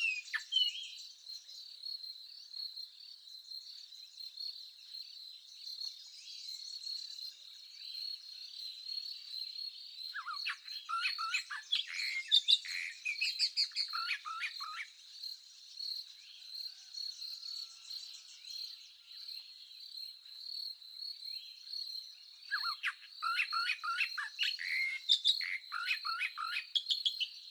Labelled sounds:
Blue Mockingbird (Melanotis caerulescens)